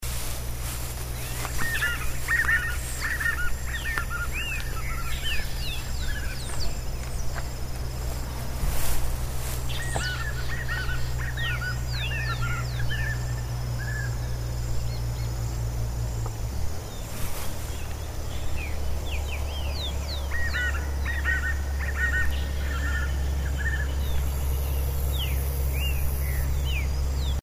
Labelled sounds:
White-eared Puffbird (Nystalus chacuru)
- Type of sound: song
- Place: Camino de acceso a estancia Virocay (Ruta 174), Argentina
- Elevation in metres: 70
- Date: 2011-11-30